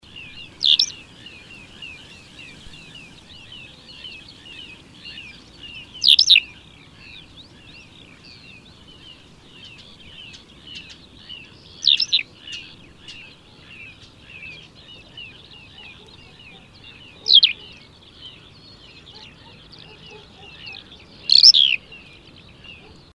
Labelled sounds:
Eurasian Skylark (Alauda arvensis)
- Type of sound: alarm call, call
- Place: Daszewice, Wielkopolskie Voivodeship, Poland
- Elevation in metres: 80
- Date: 2013-06-09 18:30